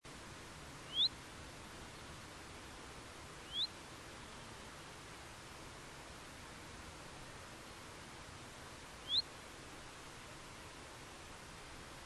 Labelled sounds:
Common Redstart (Phoenicurus phoenicurus)
- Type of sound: call
- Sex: male
- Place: Karkonosze National Park (near Szklarska Poreba), jeleniogórski, Dolnoslaskie, Poland
- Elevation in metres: 1200
- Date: 2011-05-05 10:20